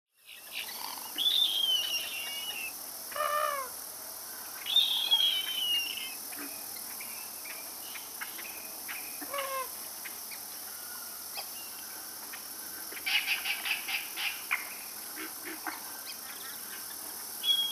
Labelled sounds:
Common Gallinule (Gallinula galeata)
- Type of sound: begging call, call
- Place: Orlando Wetlands, Christmas, Orange County, Florida, United States
- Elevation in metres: 0
- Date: 2014-08-29 08:10